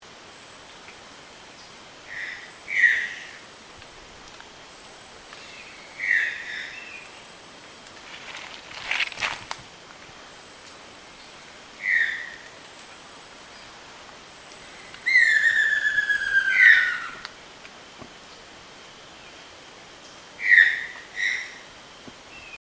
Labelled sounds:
Channel-billed Toucan (Ramphastos vitellinus)
- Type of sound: call
- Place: Cristalino Jungle Lodge-Francisco Trail, Alta Floresta, State of Mato Grosso, Brazil
- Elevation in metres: 260
- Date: 2018-11-07 10:30
- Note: about 100ft away in canopy of terra firme forest